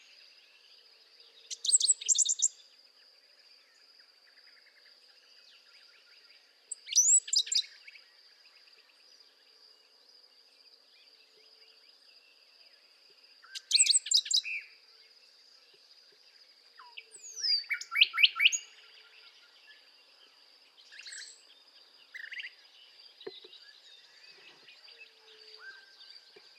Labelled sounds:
Five-striped Sparrow (Amphispizopsis quinquestriata)
- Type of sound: song